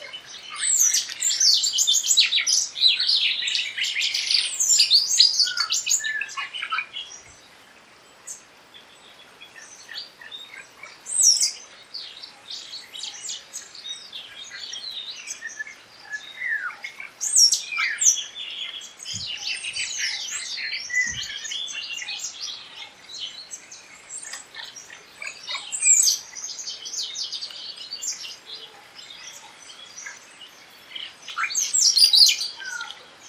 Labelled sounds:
Shiny Cowbird (Molothrus bonariensis)
- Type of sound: song
- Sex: male
- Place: Reserva do Setor Sítio de Recreio Caraíbas-Goiânia, Goiás, Brazil
- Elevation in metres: 750
- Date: 2019-04-25 9:56